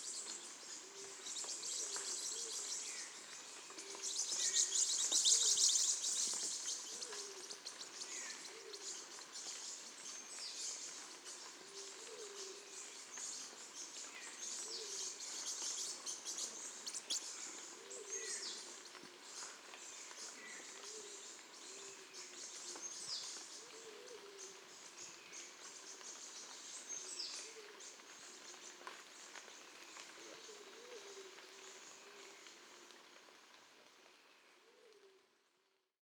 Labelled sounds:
Papuan Lorikeet (Charmosyna papou)
- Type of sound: call